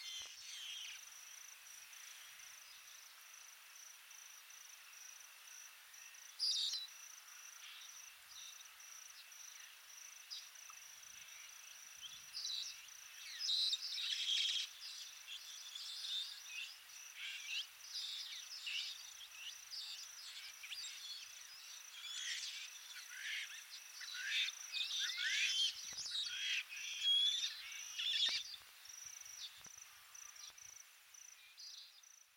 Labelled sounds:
Senegal Parrot (Poicephalus senegalus)
- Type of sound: flight call